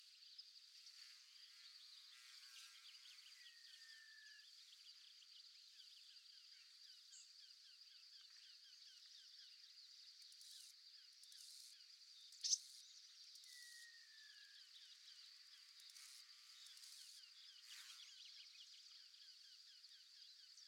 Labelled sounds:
Montezuma Quail (Cyrtonyx montezumae)
- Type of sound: song
- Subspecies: mearnsi
- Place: Green Valley, Pima County, Arizona, United States
- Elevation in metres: 1400
- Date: 2019-08-03 08:16